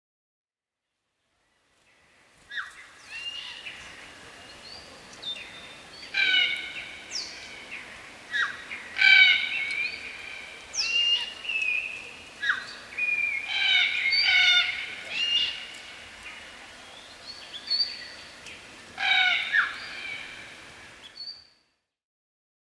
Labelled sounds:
Red-tailed Black Cockatoo (Calyptorhynchus banksii)
- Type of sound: call
- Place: Kakadu National Park (near Kakadu), Northern Territory, Australia
- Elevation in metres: 80
- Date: 2012-09-05 09:30